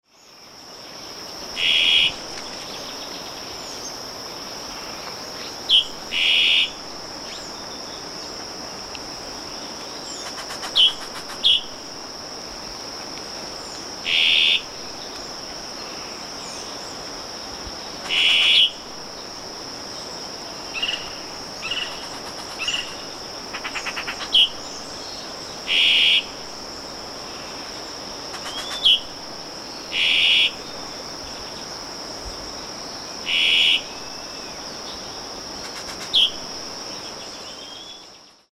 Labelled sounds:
Thick-billed Euphonia (Euphonia laniirostris)
- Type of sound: song
- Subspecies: hypoxantha
- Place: Santo Domingo: 'Tinalandia', Ecuador
- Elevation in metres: 850